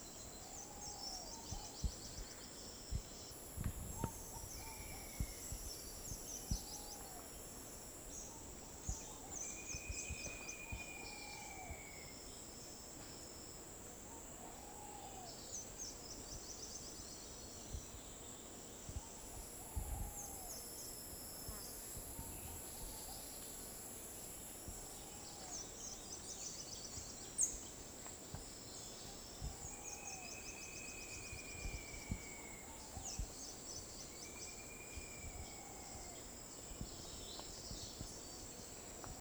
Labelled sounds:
Grey Elaenia (Myiopagis caniceps)
- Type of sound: song